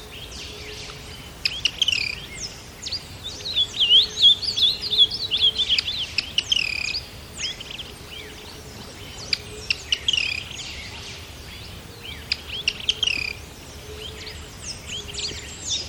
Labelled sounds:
Pearly-vented Tody-Tyrant (Hemitriccus margaritaceiventer)
- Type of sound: song